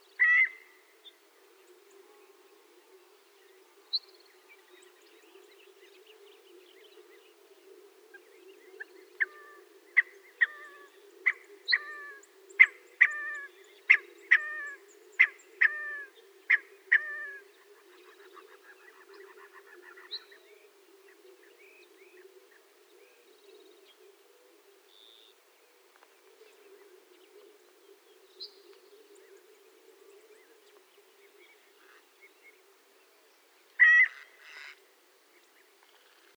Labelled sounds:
Scaled Quail (Callipepla squamata)